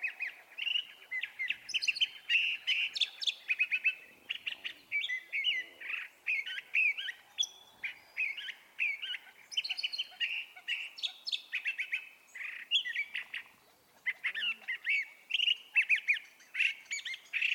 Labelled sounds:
Curve-billed Thrasher (Toxostoma curvirostre)
- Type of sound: song